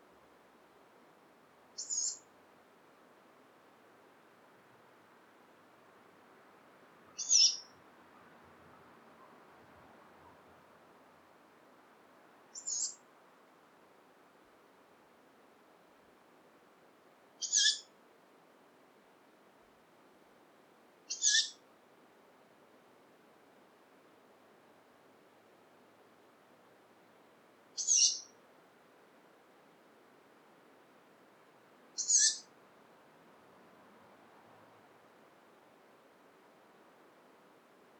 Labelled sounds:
Tawny Owl (Strix aluco)
- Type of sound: begging call